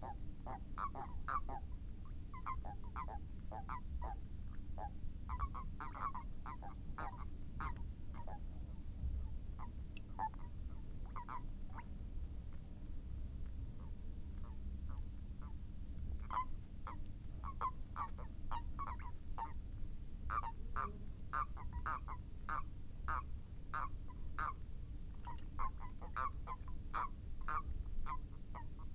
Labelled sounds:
Common Toad (Bufo bufo)
- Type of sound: advertisement call